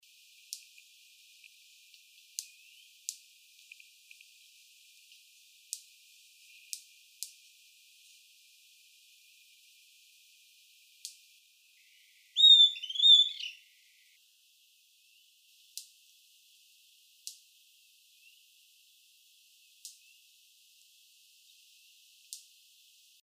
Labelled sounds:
Southern Antpipit (Corythopis delalandi)
- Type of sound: song
- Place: Barão de Cocais, Minas Gerais, Brazil
- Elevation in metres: 1
- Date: 2010-06-06 08:30